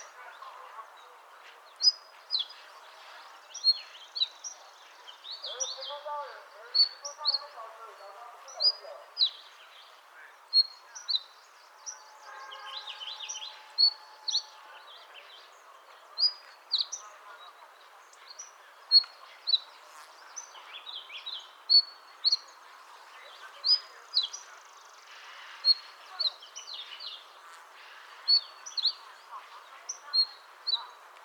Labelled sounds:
Rufous-gorgeted Flycatcher (Ficedula strophiata)
- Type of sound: song